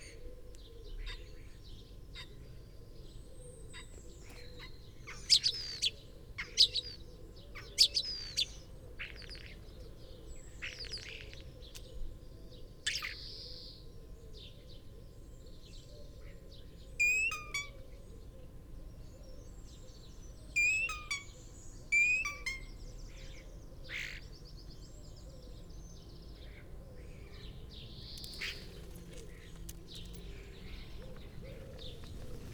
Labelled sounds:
Common Starling (Sturnus vulgaris)